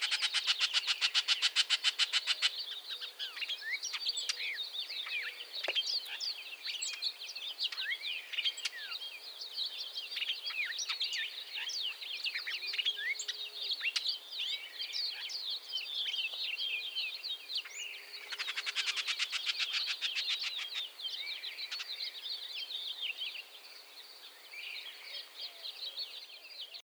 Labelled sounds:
Bullock's Oriole (Icterus bullockii)